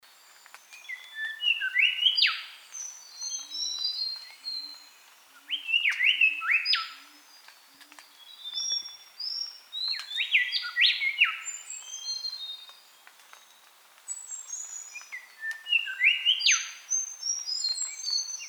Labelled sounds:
Sulphur-vented Whistler (Pachycephala sulfuriventer)
- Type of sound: song
- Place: Wolo, Kolaka Regency, South East Sulawesi, Indonesia
- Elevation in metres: 1890
- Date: 2018-09-18 05:49